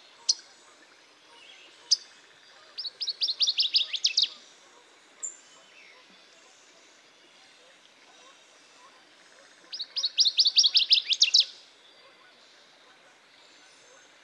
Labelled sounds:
Northern Waterthrush (Parkesia noveboracensis)